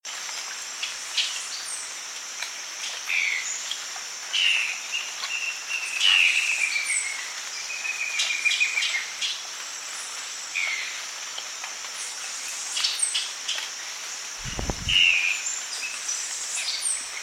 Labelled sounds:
Dusky-throated Antshrike (Thamnomanes ardesiacus)
- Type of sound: call
- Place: Roura, Crique Saint-Georges, French Guiana
- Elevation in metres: 10
- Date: 2019-03-03 09:30